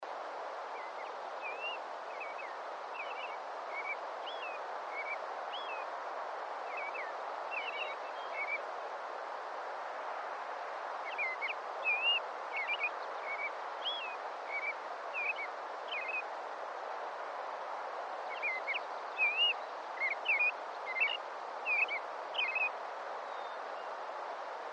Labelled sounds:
American Robin (Turdus migratorius)
- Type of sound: song
- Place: Herron Glacier, Alaska, United States
- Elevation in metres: 1115
- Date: 2011-06-25